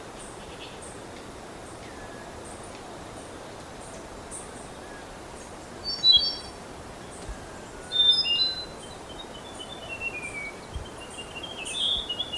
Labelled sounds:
Andean Solitaire (Myadestes ralloides)
- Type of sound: song